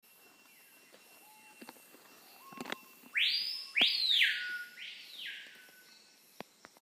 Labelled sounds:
Screaming Piha (Lipaugus vociferans)
- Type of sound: song
- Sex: male
- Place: Jose Ballivian, La Paz Department, Bolivia
- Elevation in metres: 260
- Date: 2015-12-04 15:00
- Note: Lekking males